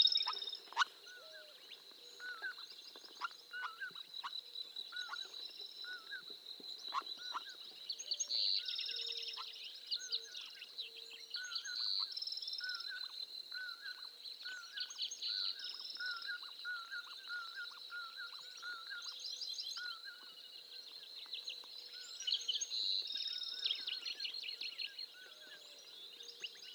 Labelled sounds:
Common Poorwill (Phalaenoptilus nuttallii)